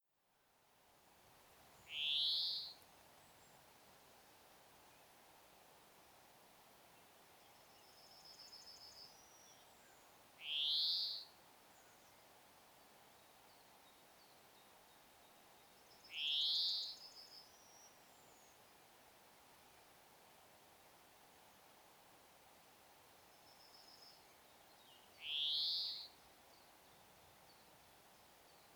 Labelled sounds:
European Greenfinch (Chloris chloris)
- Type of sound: song
- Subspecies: chloris
- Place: Järveküla, Tarvastu Parish, Viljandi County, Estonia
- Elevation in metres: 50
- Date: 2019-07-07 07:00
- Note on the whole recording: Typical song. High pass filter applied